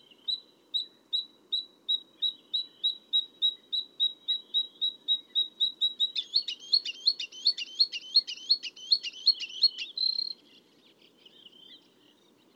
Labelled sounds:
Bluethroat (Luscinia svecica)
- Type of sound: song